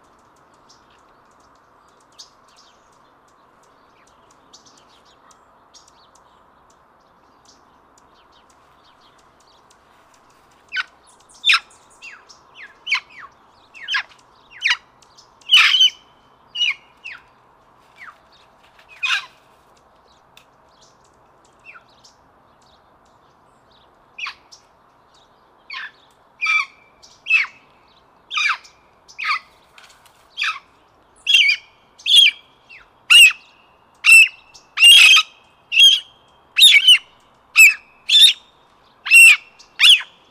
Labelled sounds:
Black-throated Magpie-Jay (Calocitta colliei)
- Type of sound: call